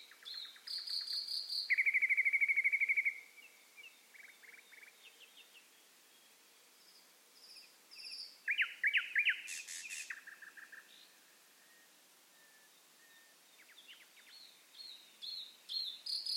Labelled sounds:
Common Nightingale (Luscinia megarhynchos)
- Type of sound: song